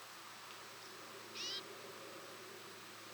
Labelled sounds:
Brambling (Fringilla montifringilla)
- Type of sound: nocturnal flight call
- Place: Hov, Uppsala, Uppsala län, Sweden
- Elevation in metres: 30
- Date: 2022-09-29 01:11
- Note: Similar XC694061